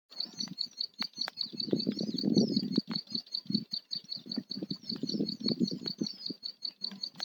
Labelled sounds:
Plain Prinia (Prinia inornata)
- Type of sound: song
- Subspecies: extensicauda
- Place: Shanghai, Shanghai, China
- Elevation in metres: 0
- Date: 2021-04-12 09:09